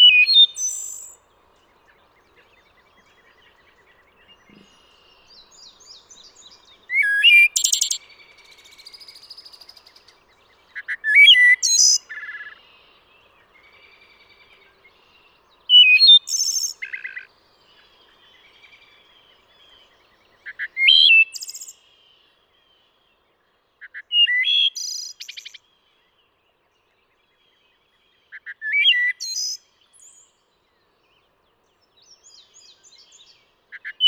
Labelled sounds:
Wood Thrush (Hylocichla mustelina)
- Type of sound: song